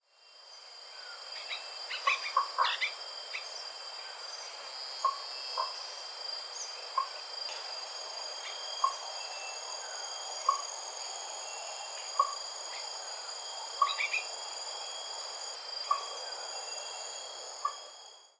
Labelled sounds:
Chestnut-breasted Malkoha (Phaenicophaeus curvirostris)
- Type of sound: begging call, call
- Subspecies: singularis
- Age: adult, juvenile
- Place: Lenggor Forest, Johor, Malaysia
- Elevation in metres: 60
- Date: 2023-08-04 13:00
- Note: juv. begging call and adult call